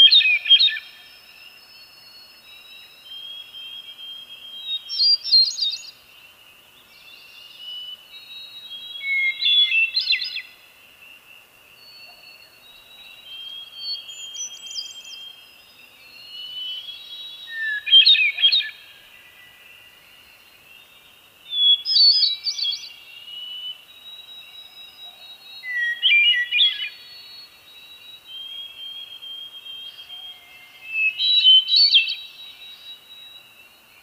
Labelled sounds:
Hermit Thrush (Catharus guttatus)
- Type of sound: song